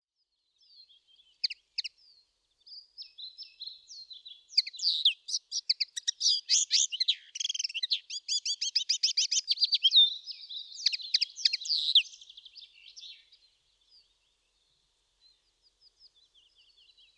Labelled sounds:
Common Linnet (Linaria cannabina)
- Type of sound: song
- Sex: male
- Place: Norra Långsbo, Delsbo, Hälsingland, Sweden
- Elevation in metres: 50
- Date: 2023-05-19 09:07
- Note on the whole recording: SNR: 59 dB(ISO/ITU) Recorded: Area and habitat: Pine and birch trees grow next a small courtyard in an area of fields and forest. Bird observations: A male Linnet sings from a branch of a pine tree. Weather conditions: Clear skies. Temperature: 8°C/46.4°F. Light soutwesterly breeze. Sound classification and rendering: Cramp, S. and Perrins, C. M. (ed.) (1994) The Birds of the Western Palearctic, Volume 8: Crows to Finches. Oxford University Press, Oxford. Other discernible species: